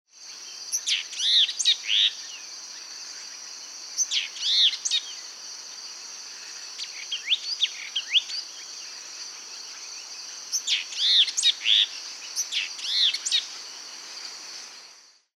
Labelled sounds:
Rufous-bellied Tit (Melaniparus rufiventris)
- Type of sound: song
- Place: Jellis' Farm (Lazy J Ranch), Lusaka, Zambia
- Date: 2017-12-16 06:30
- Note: Cold and windy